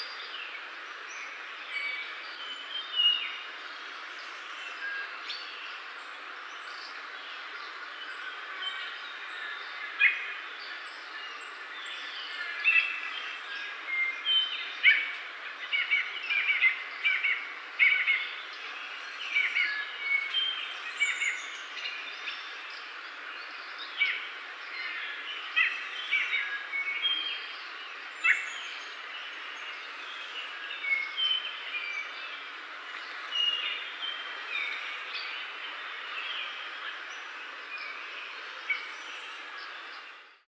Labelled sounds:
Waller's Starling (Onychognathus walleri)
- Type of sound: call